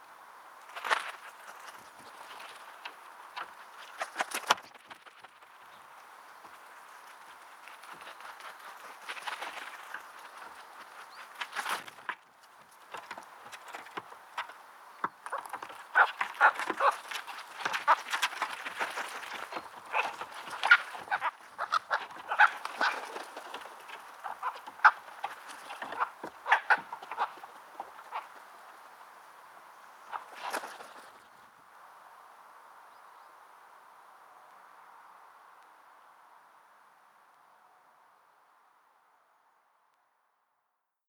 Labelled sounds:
Black-headed Gull (Chroicocephalus ridibundus)
- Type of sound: call